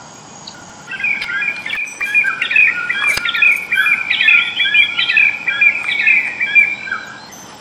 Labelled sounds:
Black Nunbird (Monasa atra)
- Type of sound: song
- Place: Manaus, Amazonas, Brazil
- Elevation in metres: 110
- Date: 2019-07-30 9:17